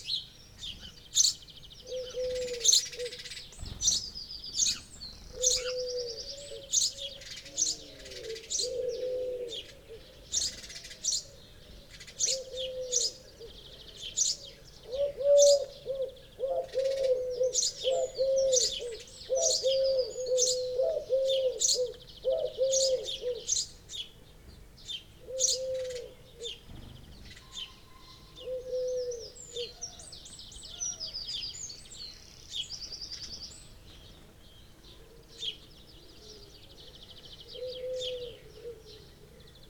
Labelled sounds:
Eurasian Tree Sparrow (Passer montanus)
- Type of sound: call